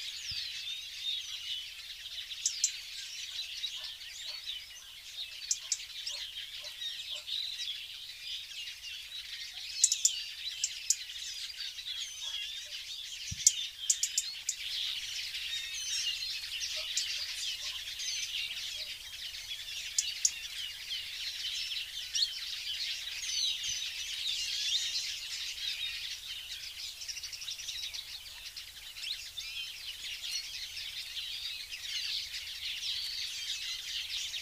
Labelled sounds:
Common Linnet (Linaria cannabina)